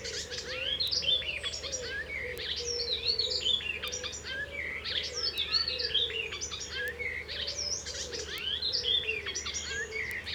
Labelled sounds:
Icterine Warbler (Hippolais icterina)
- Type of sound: song